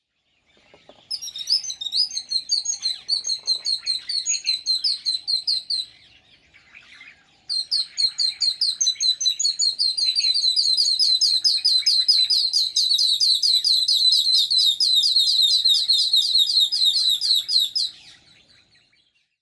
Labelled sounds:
Yellow-billed Babbler (Argya affinis)
- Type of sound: song
- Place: Yala National Park, Buttuwa, Southern Province., Sri Lanka
- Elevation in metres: 10
- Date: 2014-05-27 09:00